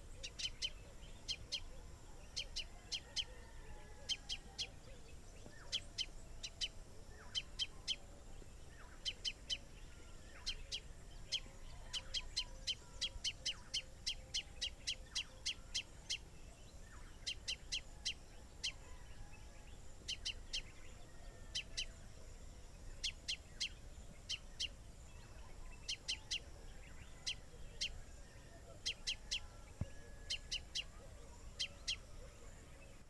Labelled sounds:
Beautiful Sunbird (Cinnyris pulchellus)
- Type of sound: call